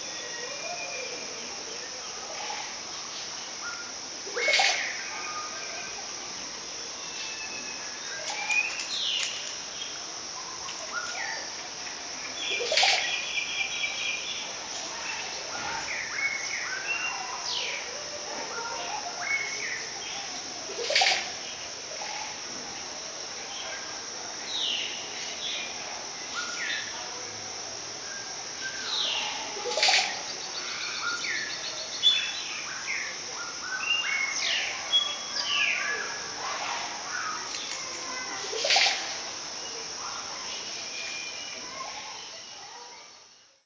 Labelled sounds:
Chestnut-headed Oropendola (Psarocolius wagleri)
- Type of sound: song